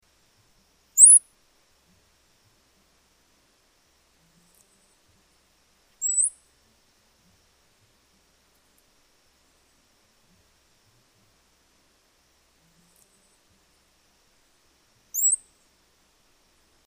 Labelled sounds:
Black-chested Fruiteater (Pipreola lubomirskii)
- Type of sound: call
- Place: Chinapintza, Cordillera del Condor, Zamora-Chinchipe, Ecuador
- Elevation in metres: 1700
- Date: 2012-04-07 16:20
- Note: natural vocalization from a male bird foraging at the edge of somewhat stunted forest